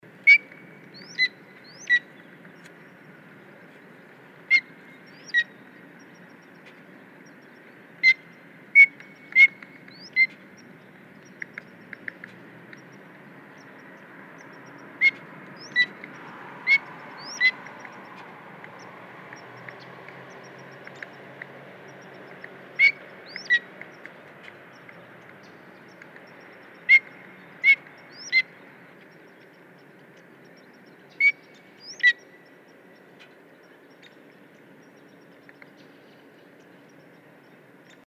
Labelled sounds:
Blue Jay (Cyanocitta cristata)
- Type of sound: call, imitation
- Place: HBHS Hollis, Hillsborough County, New Hampshire, United States
- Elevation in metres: 130
- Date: 2021-01-14 11:00
- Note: Blue Jay imitating a Red-tailed Hawk "Klee" call